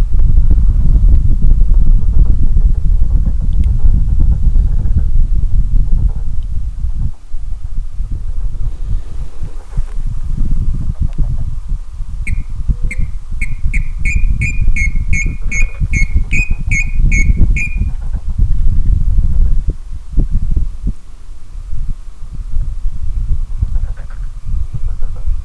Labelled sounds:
Brown-cheeked Rail (Rallus indicus)
- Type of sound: song